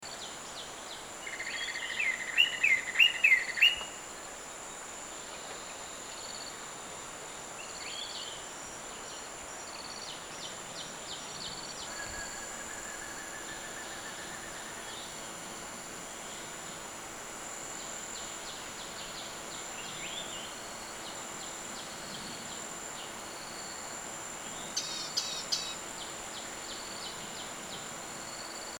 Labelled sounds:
Rufous-tailed Tailorbird (Orthotomus sericeus)
- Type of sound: call, song
- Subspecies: hesperius
- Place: Perak; Bukit Kinta, Sungai Pacat, Malaysia
- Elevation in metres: 150
- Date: 2009-11-23 08:00
- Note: singing from low levels in degraded forest and bamboo